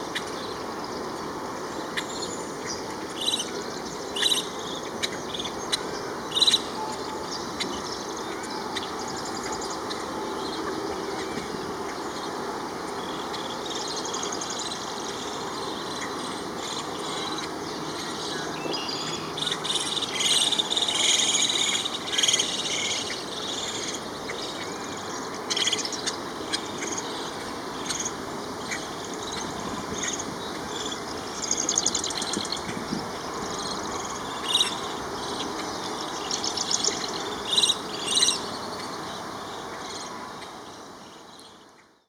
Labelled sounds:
Yellow-headed Blackbird (Xanthocephalus xanthocephalus)
- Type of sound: begging call